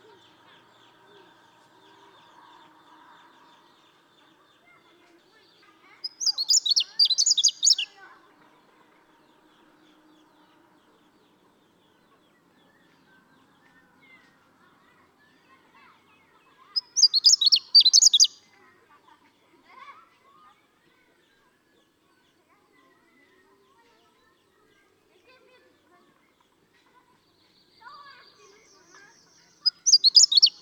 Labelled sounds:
Souimanga Sunbird (Cinnyris sovimanga)
- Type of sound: song